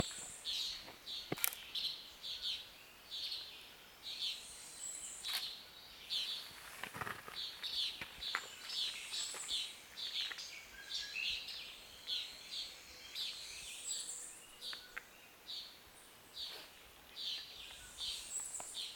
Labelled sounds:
Puerto Rican Tody (Todus mexicanus)
- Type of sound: call
- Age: adult
- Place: Tanamá, Río Arriba, Arecibo, Puerto Rico
- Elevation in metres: 340
- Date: 2023-02-19 08:00
- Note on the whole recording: Calls from single individual moving in dense bushes in forest